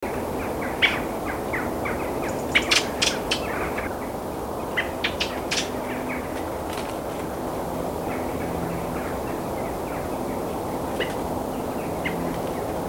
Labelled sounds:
Redwing (Turdus iliacus)
- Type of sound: alarm call
- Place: Send, Surrey, England, United Kingdom
- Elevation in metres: 20
- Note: Alarm calls at roost site